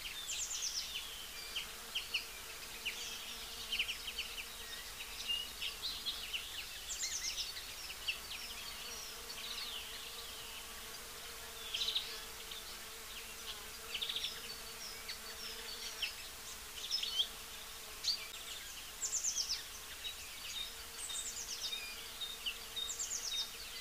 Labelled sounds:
Common Linnet (Linaria cannabina)